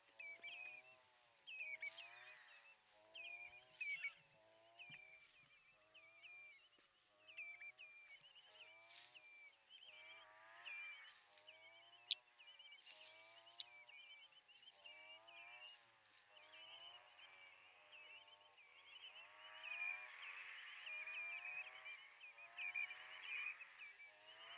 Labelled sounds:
Terek Sandpiper (Xenus cinereus)
- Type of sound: flight call
- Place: Tsagaan Burgaasanii Hüryee, Zereg, Khovd, Mongolia
- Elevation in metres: 1100
- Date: 2022-09-02 17:30